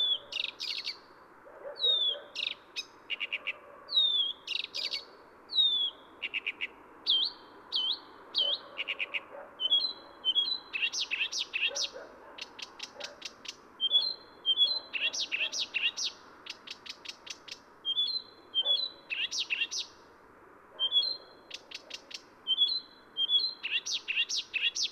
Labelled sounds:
Blyth's Reed Warbler (Acrocephalus dumetorum)
- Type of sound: song